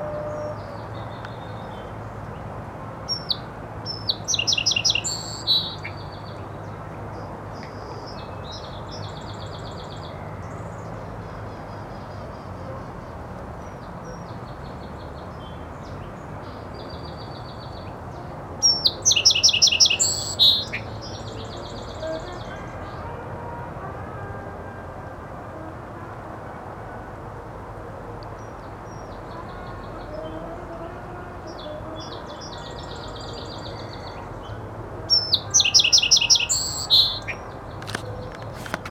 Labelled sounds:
Song Sparrow (Melospiza melodia)
- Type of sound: song